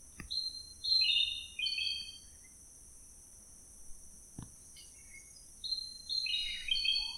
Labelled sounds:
Andaman Bulbul (Brachypodius fuscoflavescens)
- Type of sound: song
- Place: Chidiya Tapu, South Andaman, Andaman and Nicobar Islands, India
- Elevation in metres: 80
- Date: 2019-05-02 10:00